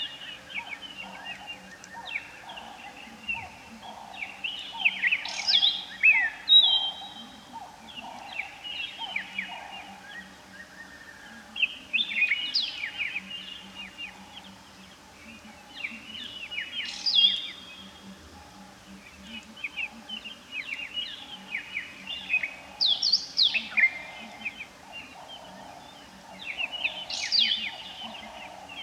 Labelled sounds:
Groundscraper Thrush (Turdus litsitsirupa)
- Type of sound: song